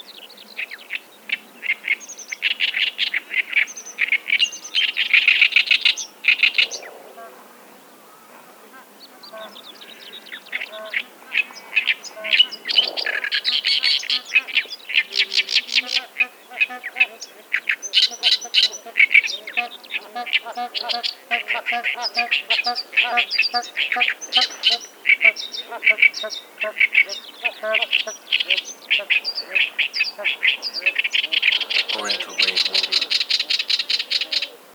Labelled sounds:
Oriental Reed Warbler (Acrocephalus orientalis)
- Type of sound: song